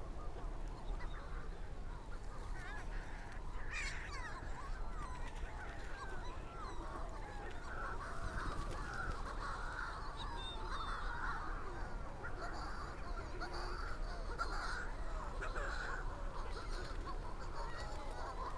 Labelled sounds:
Manx Shearwater (Puffinus puffinus)
- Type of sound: call